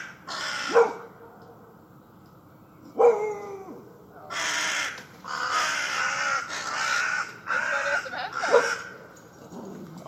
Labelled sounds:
Hooded Crow (Corvus cornix)
- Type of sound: alarm call